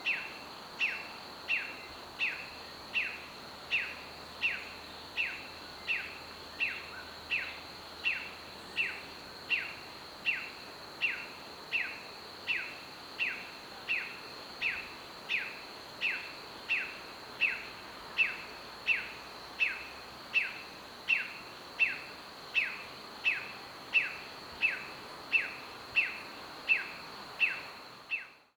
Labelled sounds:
Northern Puffback (Dryoscopus gambensis)
- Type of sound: call